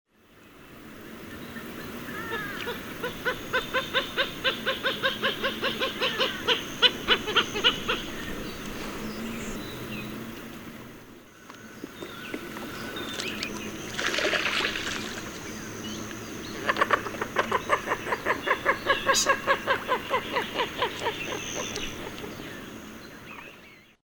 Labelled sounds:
Common Gallinule (Gallinula galeata)
- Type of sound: call, calls
- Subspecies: pauxilla
- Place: Guayas: "Ecuasal", near Salinas, Santa Elena Peninsula, Ecuador
- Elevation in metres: 10